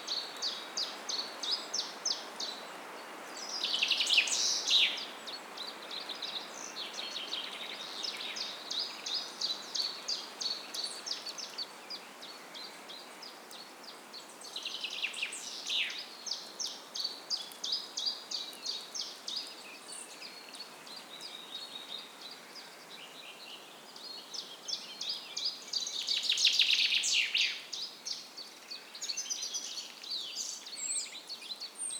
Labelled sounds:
Common Chaffinch (Fringilla coelebs)
- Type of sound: song